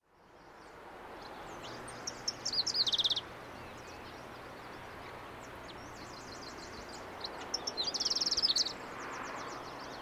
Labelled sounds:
Yellow-streaked Warbler (Phylloscopus armandii)
- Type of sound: song
- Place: Wolong-Balangshan Rd, bends below tunnel, Sichuan, China
- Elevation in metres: 3000
- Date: 2015-05-28 12:30
- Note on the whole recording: Singing from roadside scrub. Seen very well; Sichuan Leaf Warbler also from 0:35. Two cuts from same bird, 1-2 mins apart on this track